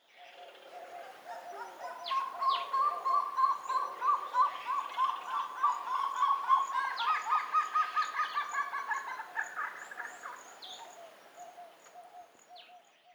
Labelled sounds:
Western Plantain-eater (Crinifer piscator)
- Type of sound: call
- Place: Wassadou, Tambacounda, Senegal
- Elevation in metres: 10
- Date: 2018-12-22 10:00